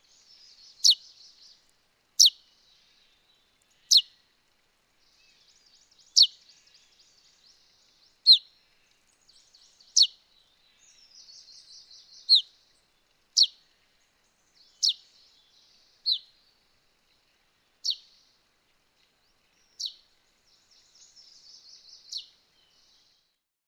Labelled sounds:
Russet Sparrow (Passer cinnamomeus)